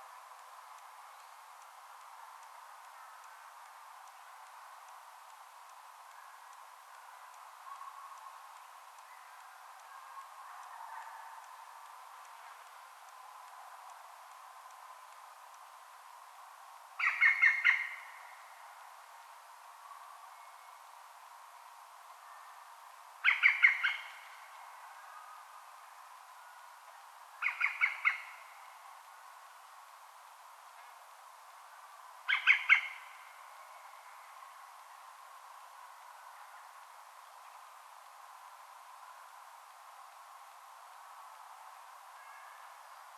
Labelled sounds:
European Green Woodpecker (Picus viridis)
- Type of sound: call